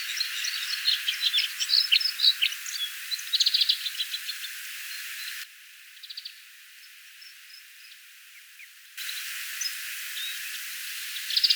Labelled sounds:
Two-barred Crossbill (Loxia leucoptera)